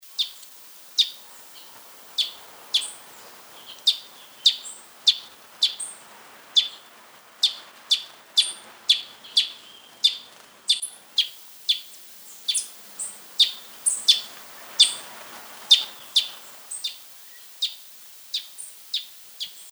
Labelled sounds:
Brazilian Tanager (Ramphocelus bresilia)
- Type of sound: call
- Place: Ubatuba, SP. Praia Vermelha do Sul, Brazil
- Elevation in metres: 10
- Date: 1996-07-25 12:45
- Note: In well wooded residential condominium beside the sea - several birds